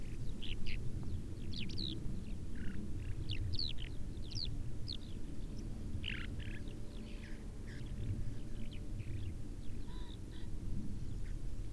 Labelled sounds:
Eurasian Skylark (Alauda arvensis)
- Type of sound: flight call
- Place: Ryedale District (near Helperthorpe), North Yorkshire, England, United Kingdom
- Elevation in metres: 110
- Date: 2014-07-18 06:42
- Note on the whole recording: Skylark calls ... not filtered ... parabolic ... background noise